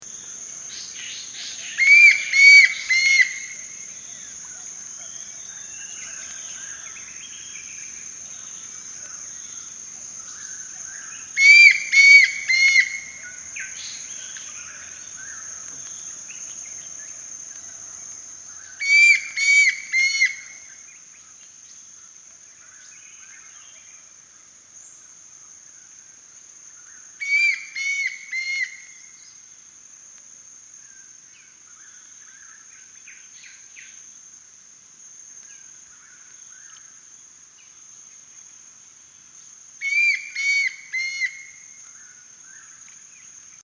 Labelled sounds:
Brown-winged Kingfisher (Pelargopsis amauroptera)
- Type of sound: song
- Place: Krabi, Thailand
- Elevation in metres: 0
- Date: 2002-04-09
- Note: High in tree is mangrove